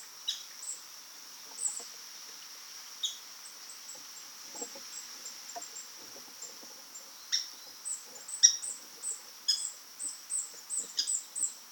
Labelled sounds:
Water Rail (Rallus aquaticus)